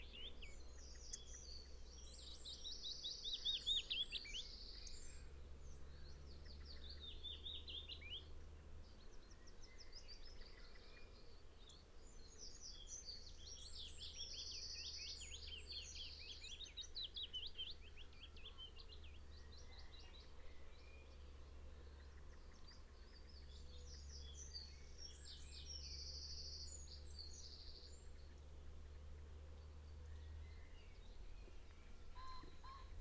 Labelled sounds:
Willow Warbler (Phylloscopus trochilus)
- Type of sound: song
- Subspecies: trochilus
- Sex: male
- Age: adult
- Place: Ryedale District, (near West Lutton), North Yorkshire, England, United Kingdom
- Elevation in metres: 100
- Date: 2022-04-15 06:24